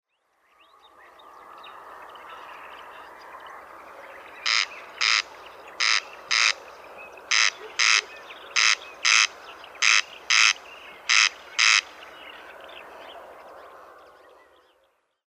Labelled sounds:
Corn Crake (Crex crex)
- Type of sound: call
- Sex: male
- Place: Dojlidy Ponds, Białystok, Podlaskie Voivodeship, Poland
- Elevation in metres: 140
- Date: 2015-05-28 21:00
- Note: habitat: wet meadow